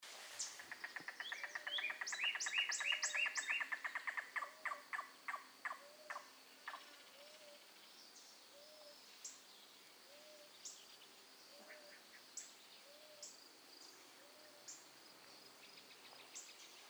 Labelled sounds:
Yellow-billed Cuckoo (Coccyzus americanus)
- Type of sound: call
- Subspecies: occidentalis
- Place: San Bernardino National Wildlife Refuge, Cochise County, Arizona, United States
- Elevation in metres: 1100
- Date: 2012-07-02 09:16
- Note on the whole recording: calls from a pair